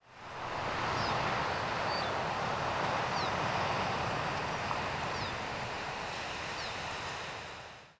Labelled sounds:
Eurasian Siskin (Spinus spinus)
- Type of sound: flight call
- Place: Forêt de Rafraf, Rafraf, Ras Jebel, Gouvernorat de Bizerte, Tunisia
- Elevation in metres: 40
- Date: 2015-11-11 14:05